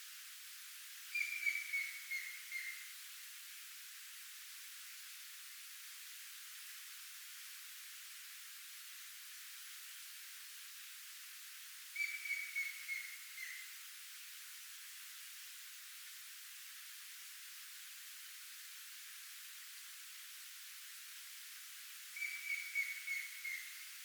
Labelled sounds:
Grey-headed Woodpecker (Picus canus)
- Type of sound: call